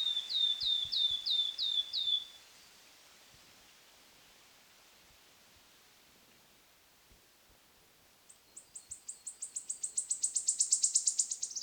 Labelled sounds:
Wood Warbler (Phylloscopus sibilatrix)
- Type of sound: song